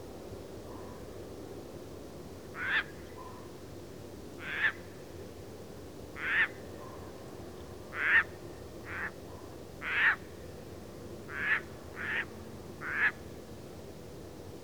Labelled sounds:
Caspian Tern (Hydroprogne caspia)
- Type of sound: nocturnal flight call
- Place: Hachmühlen, Niedersachsen, Germany
- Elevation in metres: 110
- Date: 2022-04-20 03:28